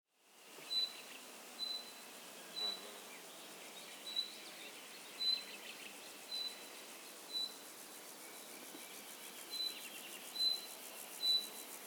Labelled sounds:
Common Nightingale (Luscinia megarhynchos)
- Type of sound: call
- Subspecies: africana
- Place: Darkesh, Maneh Va Samalqan, North Khorasan Province, Iran
- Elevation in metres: 1200
- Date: 2022-04-29 13:10